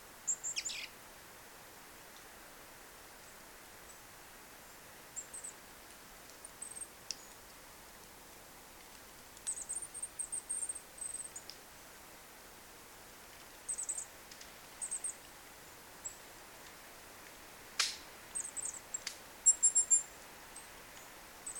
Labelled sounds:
Goldcrest (Regulus regulus)